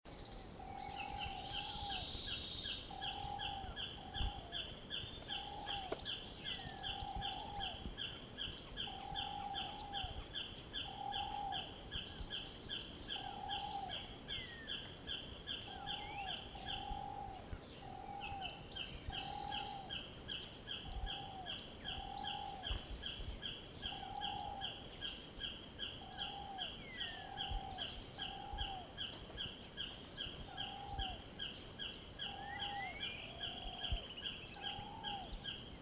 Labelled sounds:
Choco Tapaculo (Scytalopus chocoensis)
- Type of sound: song
- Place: 20km NNE Pedro Vicente Maldonado, Imbabura, Ecuador
- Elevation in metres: 500
- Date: 1997-07-15 08:10